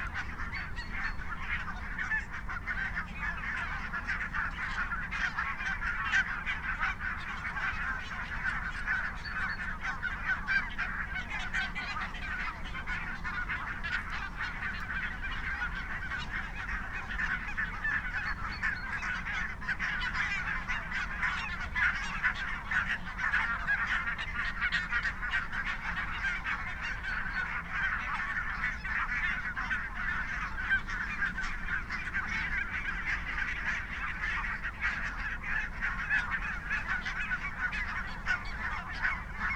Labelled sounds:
Barnacle Goose (Branta leucopsis)